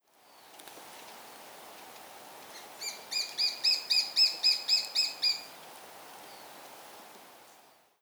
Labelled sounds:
Lesser Spotted Woodpecker (Dryobates minor)
- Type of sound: call
- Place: Tähtvere Parish, Tartu County, Estonia
- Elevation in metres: 40
- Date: 2020-03-30 11:00